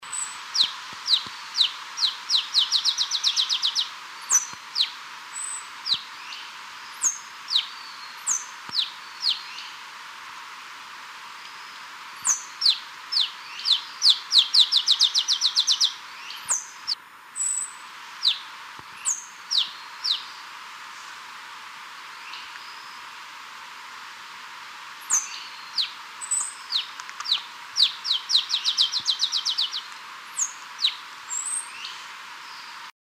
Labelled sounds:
Olive Sparrow (Arremonops rufivirgatus)
- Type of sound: song
- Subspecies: superciliosus
- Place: Parque Nacional Palo Verde, Bagaces, Guanacaste, Costa Rica
- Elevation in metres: 10
- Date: 2008-11-21